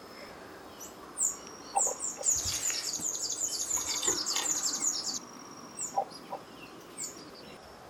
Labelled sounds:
Burnished-buff Tanager (Stilpnia cayana)
- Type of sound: song
- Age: adult
- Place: Parque Estadual Altamiro de Moura Pacheco, Goianápolis, Goiás, Brazil
- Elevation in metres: 800
- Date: 2022-11-18 7:54
- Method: in the hand